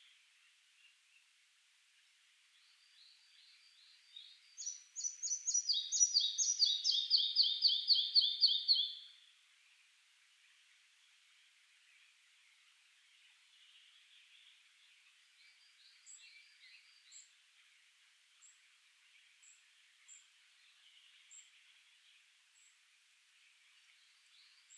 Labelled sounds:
Red-breasted Flycatcher (Ficedula parva)
- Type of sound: song